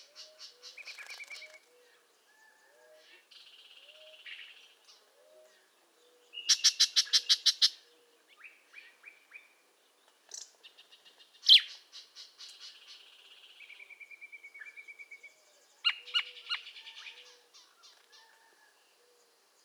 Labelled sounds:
Yellow-breasted Chat (Icteria virens)
- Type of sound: song